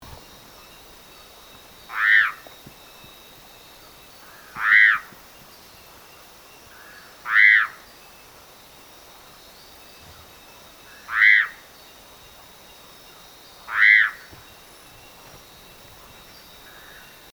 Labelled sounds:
Blackish Nightjar (Nyctipolus nigrescens)
- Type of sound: song
- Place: Cristalino Jungle Lodge, Alta Floresta, Mato Grosso, Brazil
- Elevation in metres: 260
- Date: 2018-08-14 05:00
- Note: About 20ft away perched on top of house surrounded by manicured lawn